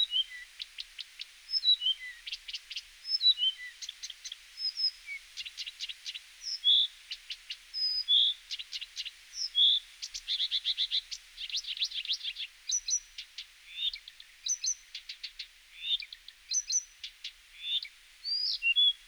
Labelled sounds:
Blyth's Reed Warbler (Acrocephalus dumetorum)
- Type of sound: song